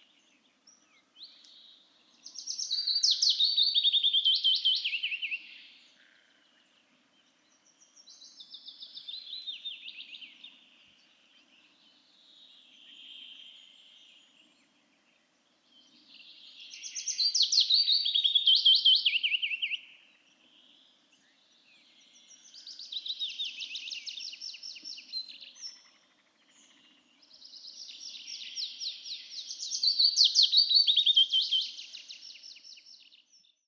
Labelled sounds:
Willow Warbler (Phylloscopus trochilus)
- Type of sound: song